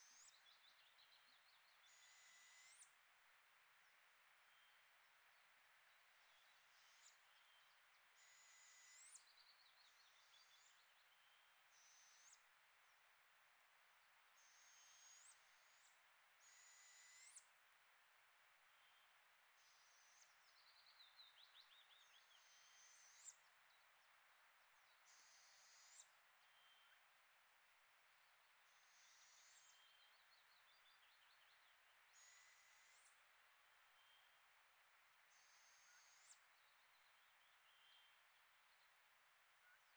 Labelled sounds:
Northern Hawk-Owl (Surnia ulula)